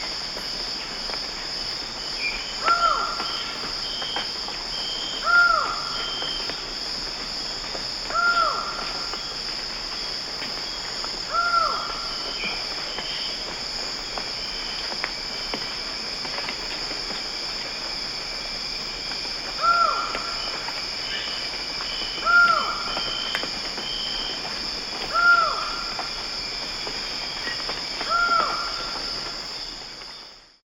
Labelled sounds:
Collared Forest Falcon (Micrastur semitorquatus)
- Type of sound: song